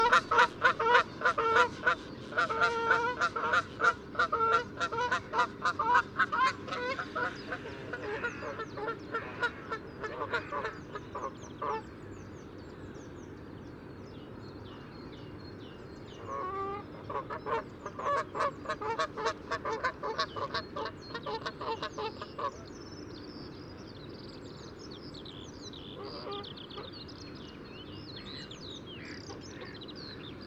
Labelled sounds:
Canada Goose (Branta canadensis)
- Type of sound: call, flight call
- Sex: female, male
- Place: Fareham District (near Warsash), Hampshire, England, United Kingdom
- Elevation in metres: 0
- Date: 2014-03-31 08:07
- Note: Canada geese pair flying in ... high pass filter used ... parabolic ... background noise